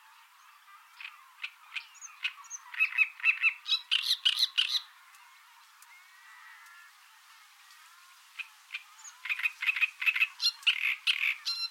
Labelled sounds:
Great Reed Warbler (Acrocephalus arundinaceus)
- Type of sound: song